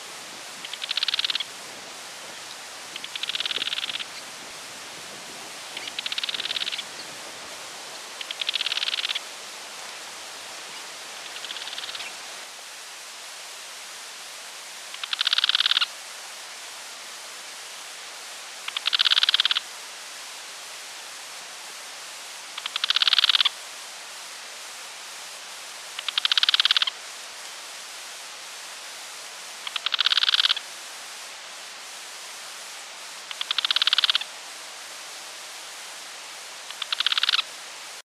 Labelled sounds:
Yellow-chinned Spinetail (Certhiaxis cinnamomeus)